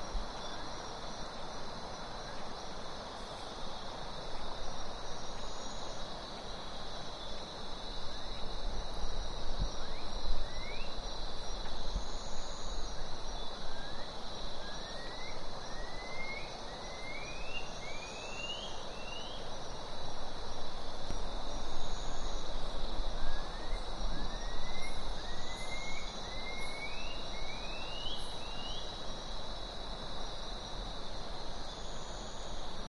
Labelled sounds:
Red-throated Piping Guan (Pipile cujubi)
- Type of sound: song